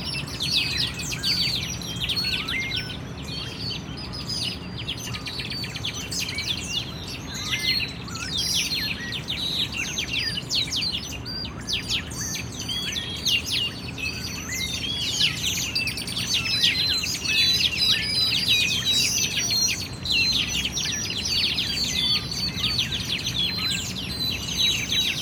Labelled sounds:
Scrub Blackbird (Dives warczewiczi)